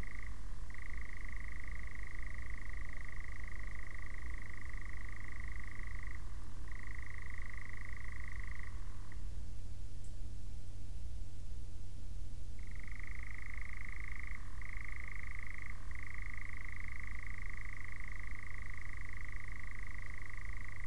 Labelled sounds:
European Nightjar (Caprimulgus europaeus)
- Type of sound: song